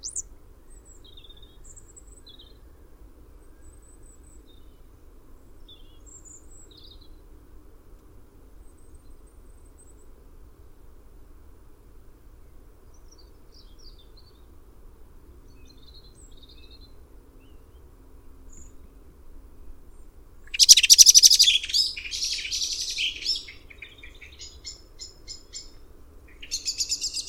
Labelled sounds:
Common Blackbird (Turdus merula)